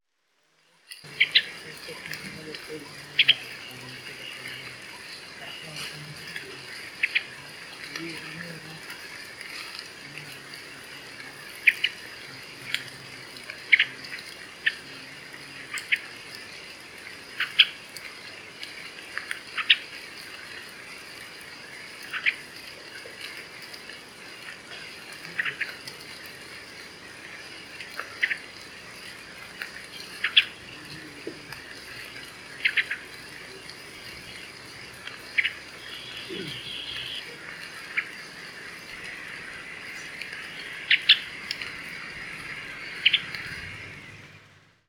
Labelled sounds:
Yellow-throated Bulbul (Pycnonotus xantholaemus)
- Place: Keezhanthoor, Idukki, Kerala, India
- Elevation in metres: 900
- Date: 2022-07-24 07:30